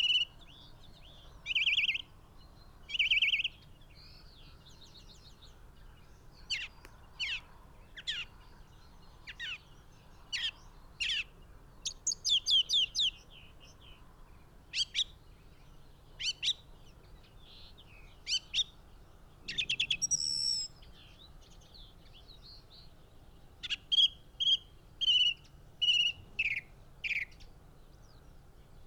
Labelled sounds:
Song Thrush (Turdus philomelos)
- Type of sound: song